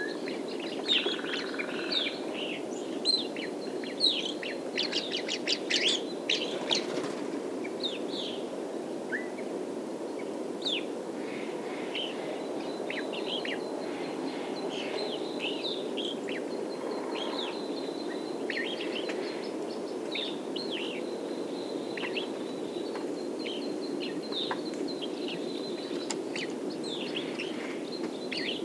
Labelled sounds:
Evening Grosbeak (Hesperiphona vespertina)